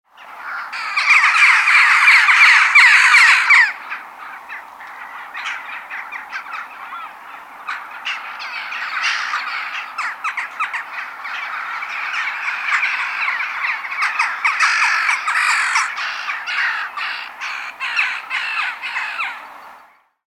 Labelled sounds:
Western Jackdaw (Coloeus monedula)
- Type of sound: call, flight call
- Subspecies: soemmerringii
- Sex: female, male
- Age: adult
- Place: Middle Vistula, Łomianki, Warsaw, Poland
- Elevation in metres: 80
- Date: 2021-02-21 16:00
- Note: Migrating flock